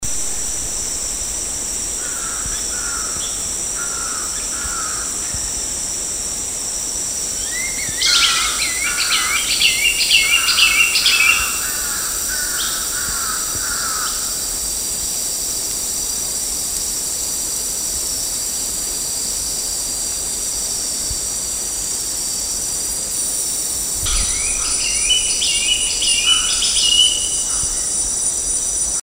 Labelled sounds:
Dusky Broadbill (Corydon sumatranus)
- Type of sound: song
- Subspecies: brunnescens
- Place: Borneo Rainforest Lodge, Danum Valley, Sabah, Borneo, Malaysia
- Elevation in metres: 240
- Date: 2009-08-10
- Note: A group of five birds high in the canopy